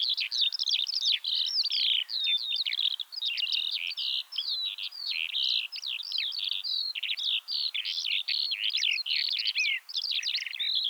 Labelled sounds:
Eurasian Skylark (Alauda arvensis)